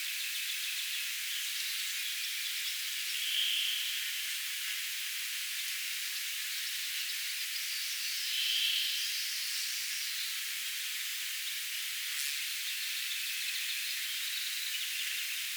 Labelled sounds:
Brambling (Fringilla montifringilla)
- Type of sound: call